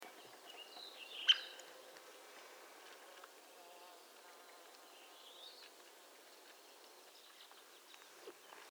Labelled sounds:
American Three-toed Woodpecker (Picoides dorsalis)
- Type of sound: call
- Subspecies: dorsalis
- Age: adult
- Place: Hannagan Meadow region, Greenlee County, Arizona, United States
- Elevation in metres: 2700
- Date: 2019-05-30 13:15
- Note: one call; date stamp/file name wrong on the year